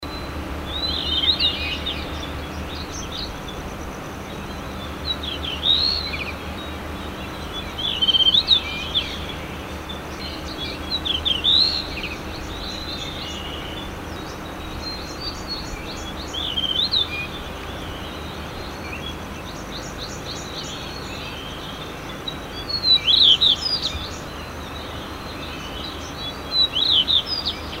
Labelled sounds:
Blue Rock Thrush (Monticola solitarius)
- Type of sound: song
- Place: Titop Island, Cat Hai District, Hai Phong, Vietnam
- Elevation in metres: 10
- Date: 2013-04-28 06:00
- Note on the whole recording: Bird not seen but several were seen amongst the limestone karsts protruding from the water around us. I recorded this from our boat